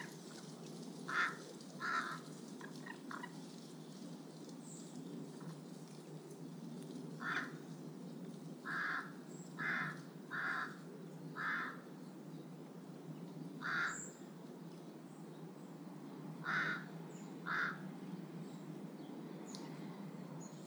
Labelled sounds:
Carrion Crow (Corvus corone)